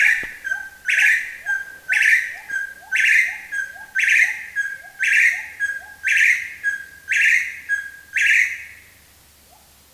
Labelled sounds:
Crimson-headed Partridge (Haematortyx sanguiniceps)
- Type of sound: song
- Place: Mt Kinabalu Nr Park HQ Sabah, Malaysia
- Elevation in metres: 1700
- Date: 2019-05-08 07:00